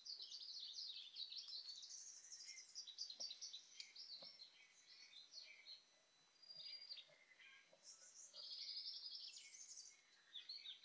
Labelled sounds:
Pallas's Leaf Warbler (Phylloscopus proregulus)
- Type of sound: song